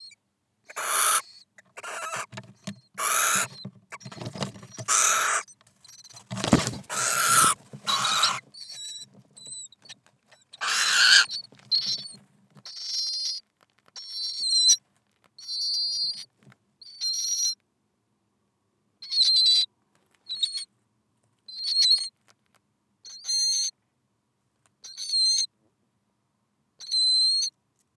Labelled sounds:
Little Owl (Athene noctua)
- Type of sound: begging call, call, hatchling or nestling
- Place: near Stokesley, North Yorkshire, England, United Kingdom
- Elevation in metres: 80
- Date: 2016-06-29 22:30